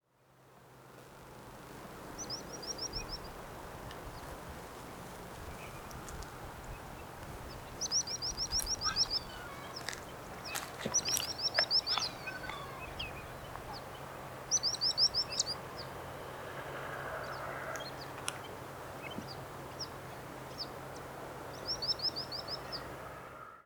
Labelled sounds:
Common Sandpiper (Actitis hypoleucos)
- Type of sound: flight call
- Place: Salinas da Ribeira do Almargem, Tavira, Faro, Portugal
- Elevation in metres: 0
- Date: 2020-09-27 19:21